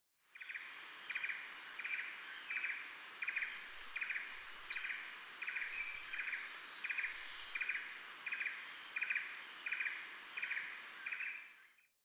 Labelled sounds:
Green Iora (Aegithina viridissima)
- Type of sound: song
- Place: Deremakot forest reserve, Sabah, Borneo, Malaysia
- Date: 2017-02-07 08:30